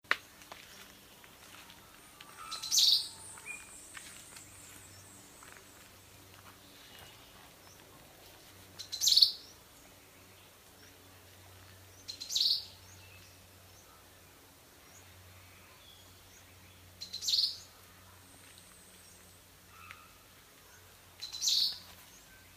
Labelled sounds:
Cabanis's Wren (Cantorchilus modestus)
- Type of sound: call
- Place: Hotel El Bosque, Monteverde, Puntarenas, Costa Rica
- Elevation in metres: 1400
- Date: 2016-07-28 06:30
- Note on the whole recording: Calling from low shrubs about 15ft from me. I believe this would be Cabani's Wren as per the recent split